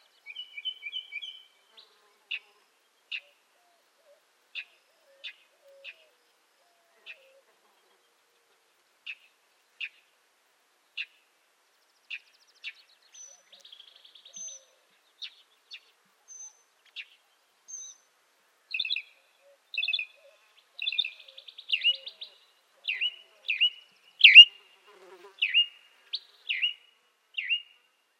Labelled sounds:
Northern Mockingbird (Mimus polyglottos)
- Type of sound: song